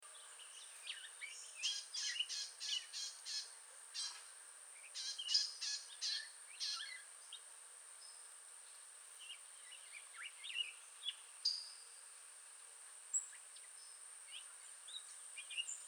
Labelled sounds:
Black-headed Grosbeak (Pheucticus melanocephalus)
- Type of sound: call, subsong
- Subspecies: melanocephalus
- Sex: male
- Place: San Bernardino National Wildlife Refuge, Cochise County, Arizona, United States
- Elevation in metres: 1100
- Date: 2022-08-29 10:20
- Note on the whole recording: not seen, ID based on my gut reaction plus the help of call notes; from about 4 m up in a willow tree; very low volume song, intermittent